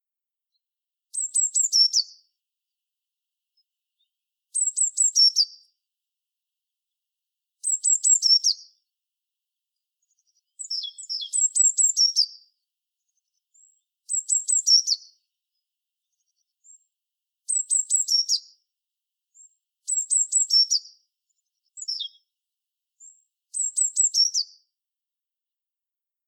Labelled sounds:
Eurasian Blue Tit (Cyanistes caeruleus)
- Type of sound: call, song
- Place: Grugapark Essen, Ruhrgebiet, Nordrhein-Westfalen, Germany
- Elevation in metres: 110
- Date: 2016-01-17 16:52